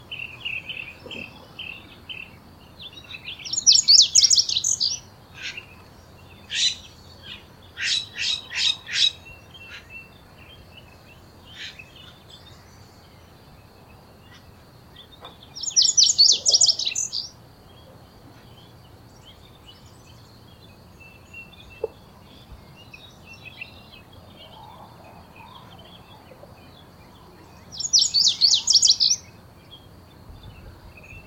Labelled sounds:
Lazuli Bunting (Passerina amoena)
- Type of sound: song
- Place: Putah Creek Riparian Area, Davis, Yolo Cty, California, United States
- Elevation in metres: 20
- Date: 2018-05-08 09:00